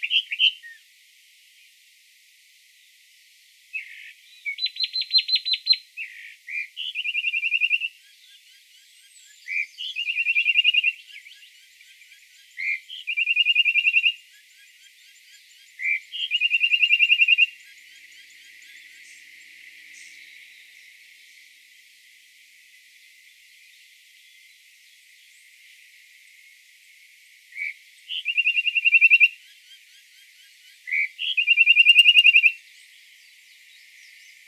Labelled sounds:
Peruvian Wren (Cinnycerthia peruana)
- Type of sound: song